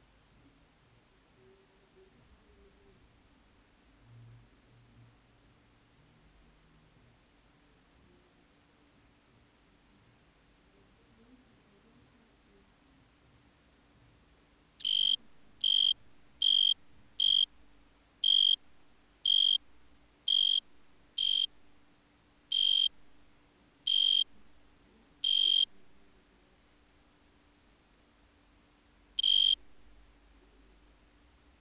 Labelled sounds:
Tree Cricket (Oecanthus pellucens)
- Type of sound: calling song